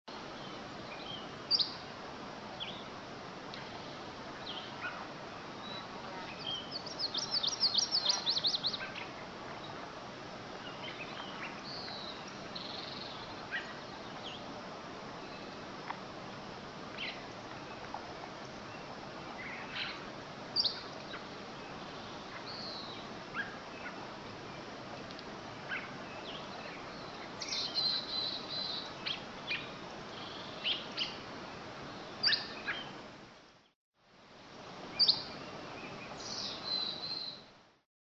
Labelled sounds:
American Dusky Flycatcher (Empidonax oberholseri)
- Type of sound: song
- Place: Wenas Campground, WA, United States
- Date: 2012-07-14 07:00